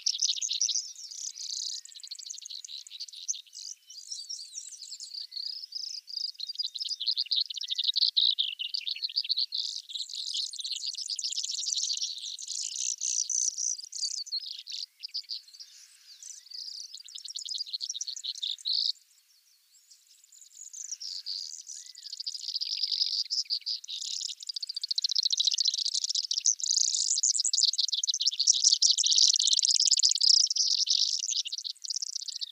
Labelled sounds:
Brewer's Sparrow (Spizella breweri)